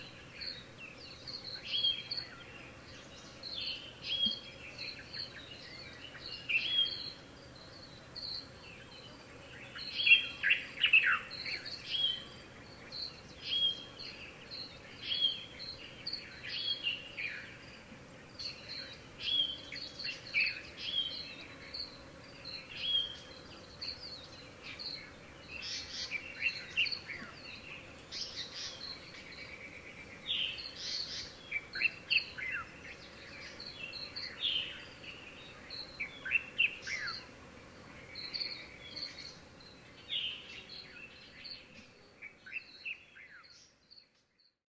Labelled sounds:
White-spectacled Bulbul (Pycnonotus xanthopygos)
- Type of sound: song